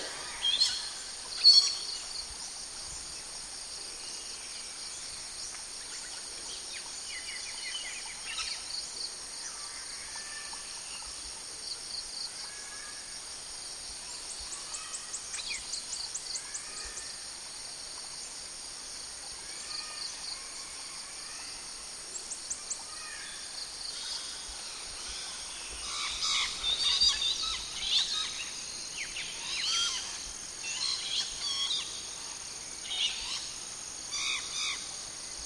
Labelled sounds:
Blue-headed Racket-tail (Prioniturus platenae)
- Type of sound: call